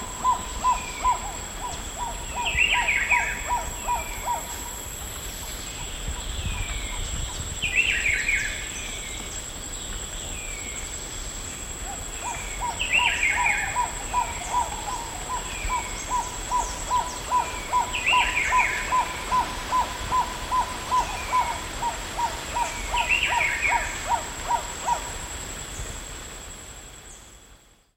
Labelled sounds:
Rufous-browed Peppershrike (Cyclarhis gujanensis)
- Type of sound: song